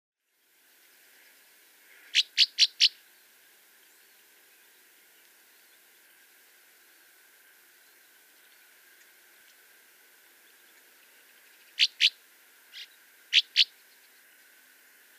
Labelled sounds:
Northern Rough-winged Swallow (Stelgidopteryx serripennis)
- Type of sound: call
- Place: Vendel Road, Salton Sea NWR, Brawley, Imperial County, California, United States
- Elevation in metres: -70
- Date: 2013-03-13 09:58
- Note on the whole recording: called while perched